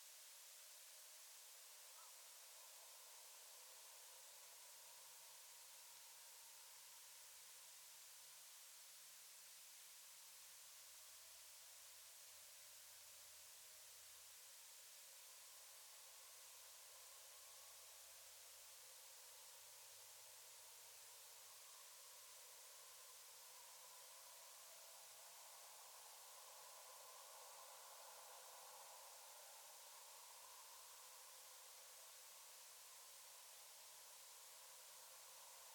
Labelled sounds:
Eurasian Bittern (Botaurus stellaris)
- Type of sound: nocturnal flight call
- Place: Hov, Uppsala, Uppsala län, Sweden
- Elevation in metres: 30
- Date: 2023-05-15 00:32
- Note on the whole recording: HPF 3000 00:02, 00:51